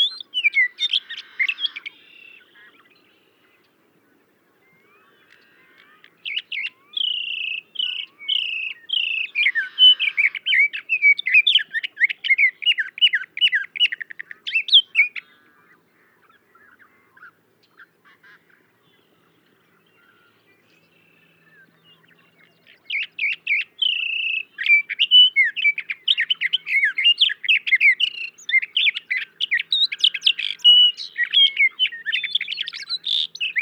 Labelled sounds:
Sage Thrasher (Oreoscoptes montanus)
- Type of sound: song